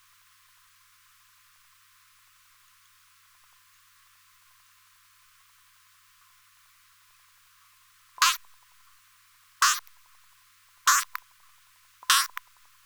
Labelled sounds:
More-modest Plump Bush-cricket (Isophya modestior)
- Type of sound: calling song